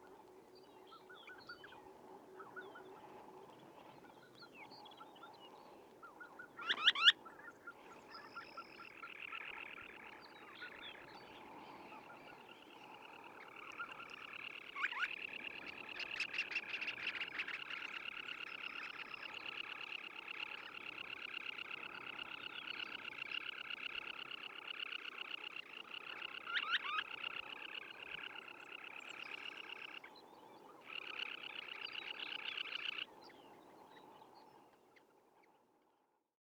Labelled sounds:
Semipalmated Sandpiper (Calidris pusilla)
- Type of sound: alarm call